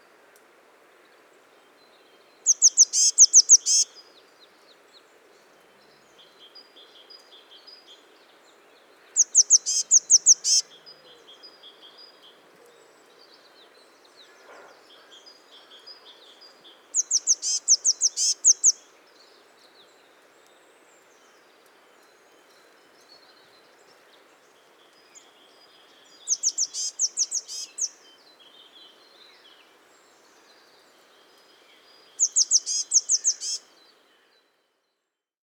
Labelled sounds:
Eurasian Blue Tit (Cyanistes caeruleus)
- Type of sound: song